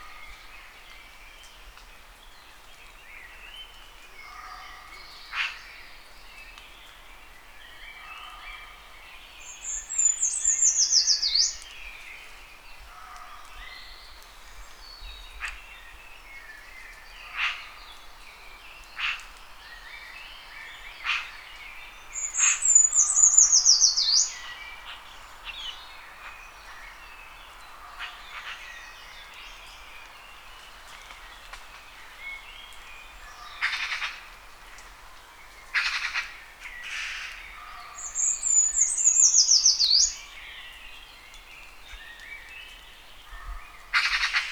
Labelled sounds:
Eurasian Treecreeper (Certhia familiaris)